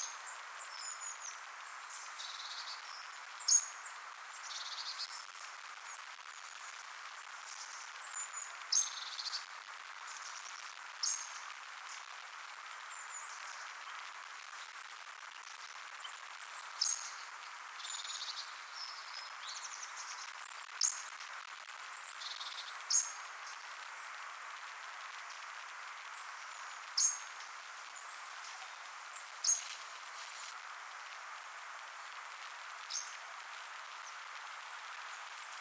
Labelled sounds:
Two-barred Warbler (Phylloscopus plumbeitarsus)
- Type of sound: call
- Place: Swifterbant, Dronten, Flevoland, Netherlands
- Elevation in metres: 0
- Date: 2013-12-02 08:00
- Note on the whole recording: Poor record, but different call than usual. Called when it was still quite dark at 8:12. Third record for the Netherlands, same bird as XC165230